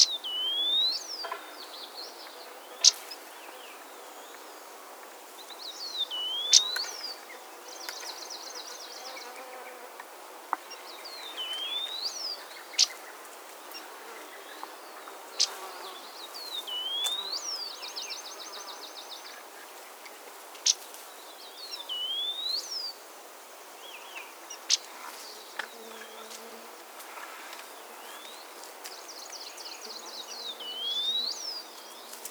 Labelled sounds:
Grey-hooded Parrotbill (Sinosuthora zappeyi)
- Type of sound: call